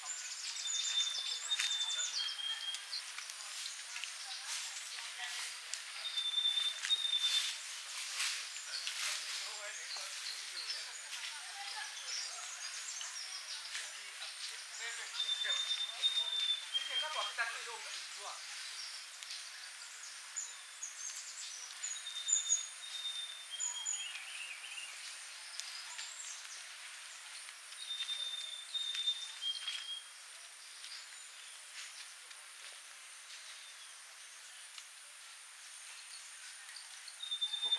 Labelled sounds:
Grey-headed Nigrita (Nigrita canicapillus)
- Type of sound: song
- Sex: male
- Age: adult
- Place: Likounda, Epena, Likouala, Congo (Brazzaville)
- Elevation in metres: 320
- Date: 2024-03-26 13:30